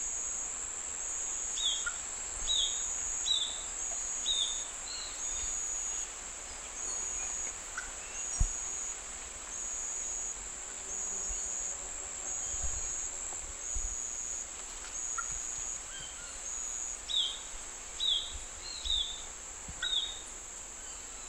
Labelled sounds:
Grey-crowned Flatbill (Tolmomyias poliocephalus)
- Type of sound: song
- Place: Caracaraí, Roraima, Brazil
- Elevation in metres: 100
- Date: 2016-01-22 09:00